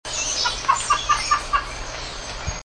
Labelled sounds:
Clay-colored Thrush (Turdus grayi)
- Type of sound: song
- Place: Rancho Naturalista, Costa Rica
- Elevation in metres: 900
- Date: 2004-03-08